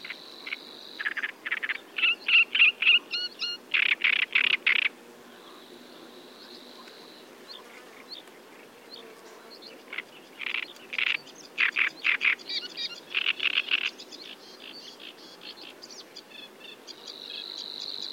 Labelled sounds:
Great Reed Warbler (Acrocephalus arundinaceus)
- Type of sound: song